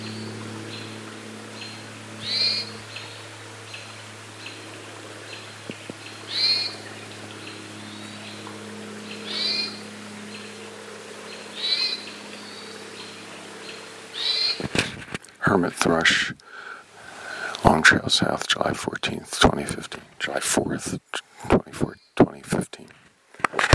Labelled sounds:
Hermit Thrush (Catharus guttatus)
- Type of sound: alarm call
- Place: Brandon Gap, Addison County, Vermont, United States
- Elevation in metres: 700
- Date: 2015-07-04 07:30
- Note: Calling back & forth with a distant bird Bird well seen about 50' away Airplane sound overhead Birds of North America calls this a distress call